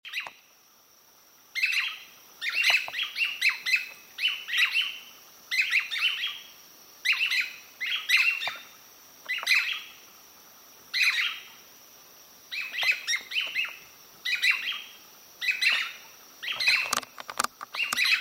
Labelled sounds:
Blue Manakin (Chiroxiphia caudata)
- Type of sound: call
- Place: Atibaia, São Paulo, Brazil
- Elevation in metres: 800
- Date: 2012-03-21 13:30